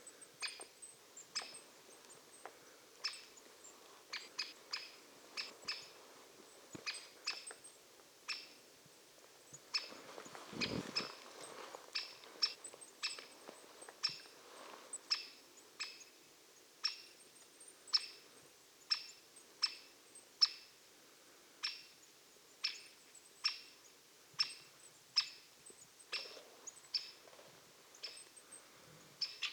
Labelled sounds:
Great Spotted Woodpecker (Dendrocopos major)